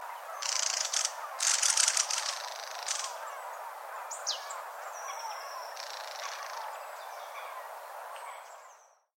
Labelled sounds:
Mistle Thrush (Turdus viscivorus)
- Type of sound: flight call
- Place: Gampelen, Erlach, Bern, Switzerland
- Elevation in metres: 440
- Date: 2016-02-02 10:00